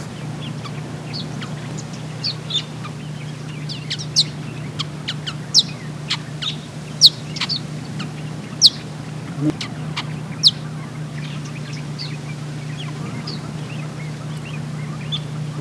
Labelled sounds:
Village Weaver (Ploceus cucullatus)
- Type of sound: call
- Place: Caio, Cacheu, Guinea-Bissau
- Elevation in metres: 0
- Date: 2020-01-17 17:05